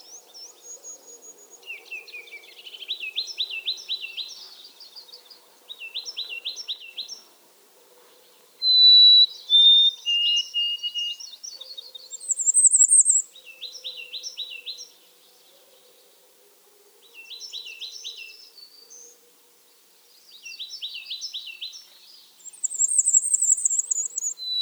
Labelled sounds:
Bay-breasted Warbler (Setophaga castanea)
- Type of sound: song